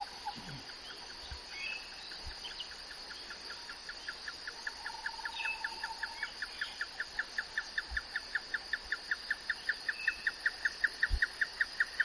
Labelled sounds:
Fagerskjeggfugl (Megalaima eximia)
- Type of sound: song
- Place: Bakalalan, Sarawak, Borneo, Malaysia
- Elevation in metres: 1200
- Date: 2014-11-04 10:00